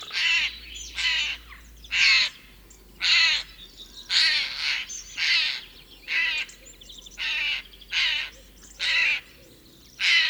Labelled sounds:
Eurasian Jay (Garrulus glandarius)